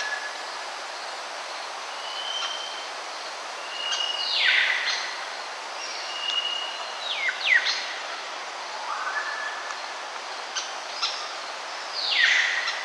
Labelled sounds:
Moustached Treeswift (Hemiprocne mystacea)
- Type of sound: call